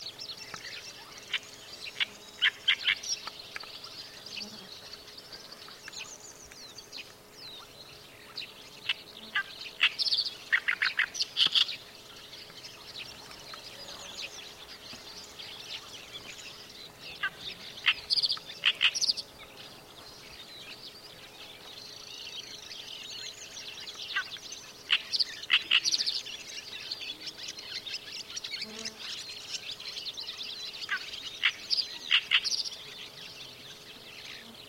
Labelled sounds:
Oriental Reed Warbler (Acrocephalus orientalis)
- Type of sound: song
- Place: Dashinchilen, Bulgan, Mongolia
- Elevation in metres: 950
- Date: 2017-05-29 18:00